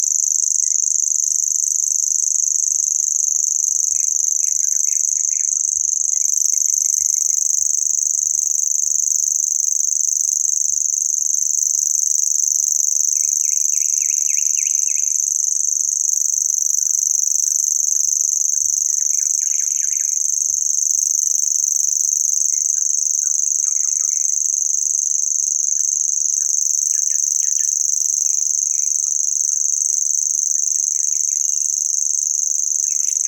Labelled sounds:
Common Grasshopper Warbler (Locustella naevia)
- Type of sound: song
- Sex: male
- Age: adult
- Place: Sölvesborg Municipality, Blekinge län, Sweden
- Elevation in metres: 2
- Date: 2021-05-15 22:00
- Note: Normalized -3dB Brush overgrown old pasture. Bird singing from a hawthorn bush